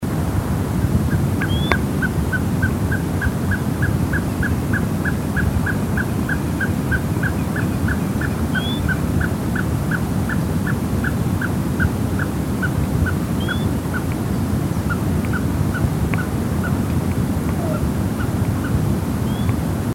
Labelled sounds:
Blackish Tapaculo (Scytalopus latrans)
- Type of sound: song
- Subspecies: latrans
- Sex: male
- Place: Cañar: 11 road km from Zhud on Riobamba road, Ecuador
- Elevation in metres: 2750
- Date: 1987-01-28